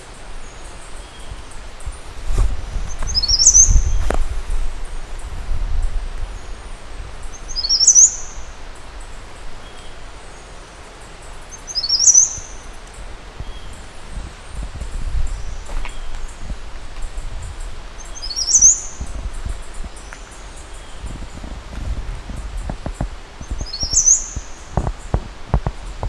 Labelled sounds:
Cabanis's Wren (Cantorchilus modestus)
- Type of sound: call